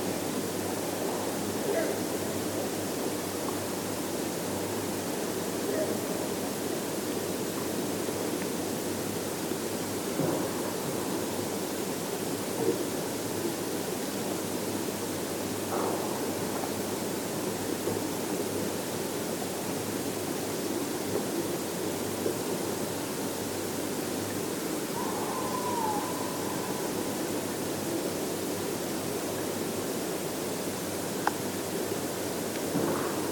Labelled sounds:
Tawny Owl (Strix aluco)
- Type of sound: song